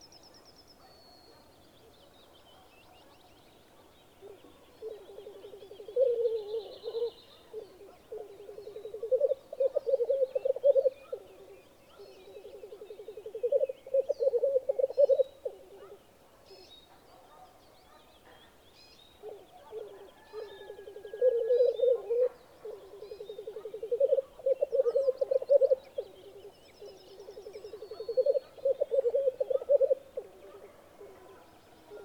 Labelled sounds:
Black Grouse (Lyrurus tetrix)
- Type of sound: song